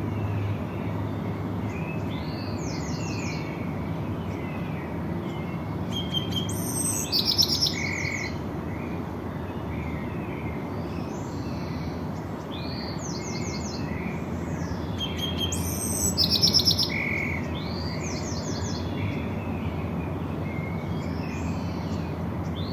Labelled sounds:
Song Sparrow (Melospiza melodia)
- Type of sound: song